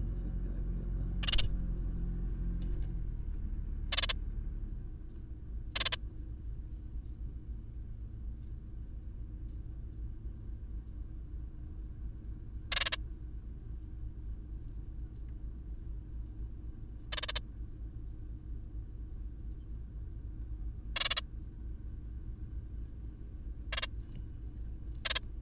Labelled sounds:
Streak-backed Oriole (Icterus pustulatus)
- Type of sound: call